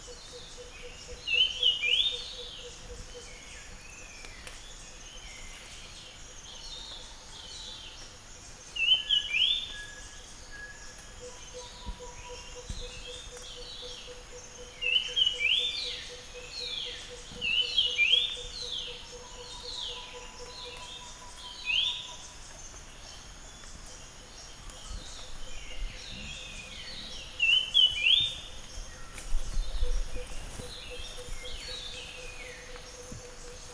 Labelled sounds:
White-chested Babbler (Pellorneum rostratum)
- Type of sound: song
- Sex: male
- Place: Teraja Forest, Brunei
- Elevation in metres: 130
- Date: 2014-02-24 07:00